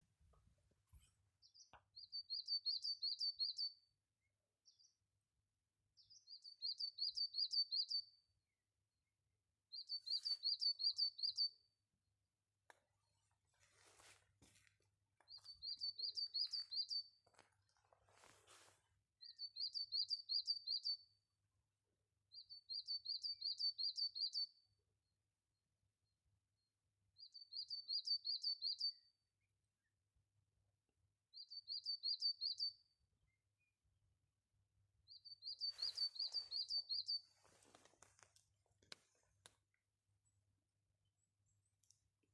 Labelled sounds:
Coal Tit (Periparus ater)
- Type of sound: song
- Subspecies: rufipectus
- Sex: male
- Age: adult
- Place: Almaty, Karasay District, Almaty Province, Kazakhstan
- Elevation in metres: 2300
- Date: 2022-05-13 17:00